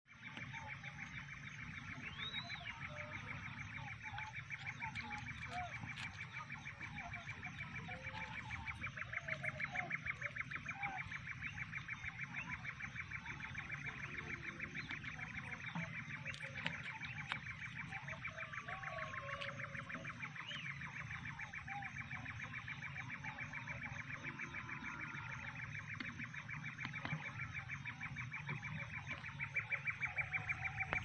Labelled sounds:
Slender-tailed Nightjar (Caprimulgus clarus)
- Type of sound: song
- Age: adult
- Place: kwakilusu, oloitoktok, Kenya
- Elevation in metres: 1400
- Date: 2021-03-25 18:50
- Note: on a tree on top of the Nightjar hill